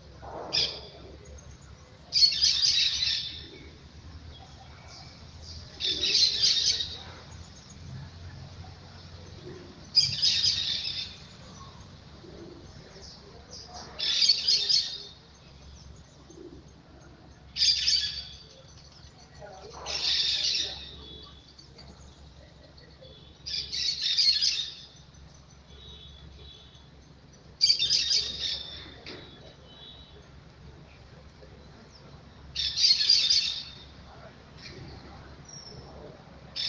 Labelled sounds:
White-winged Parakeet (Brotogeris versicolurus)
- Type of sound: call